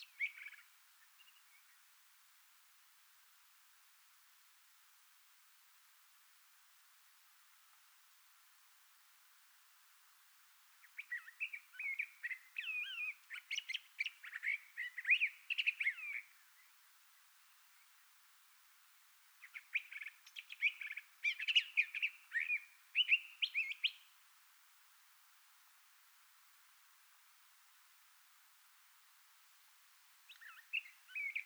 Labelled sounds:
Curve-billed Thrasher (Toxostoma curvirostre)